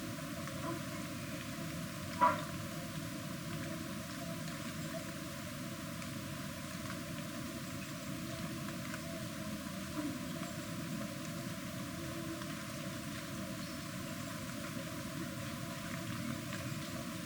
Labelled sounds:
Common Blackbird (Turdus merula)